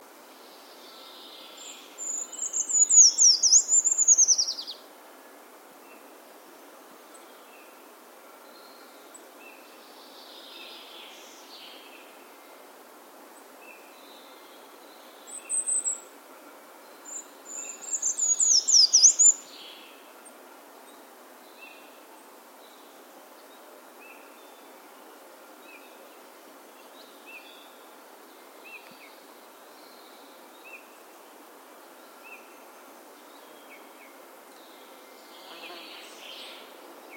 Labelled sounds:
Eurasian Treecreeper (Certhia familiaris)
- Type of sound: song
- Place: Habkern, Interlaken District, Canton of Bern, Switzerland
- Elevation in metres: 1300
- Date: 2016-06-27 07:00